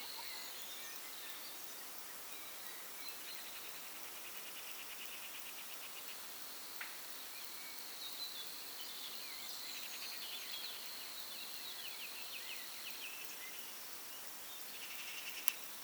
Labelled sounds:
Savi's Warbler (Locustella luscinioides)